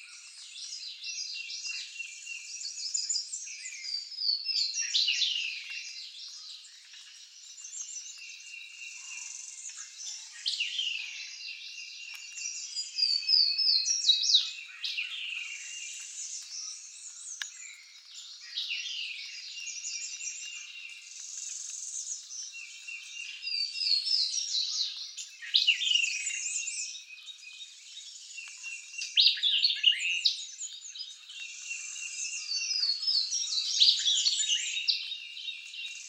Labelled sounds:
White-eyed Vireo (Vireo griseus)
- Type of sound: dawn song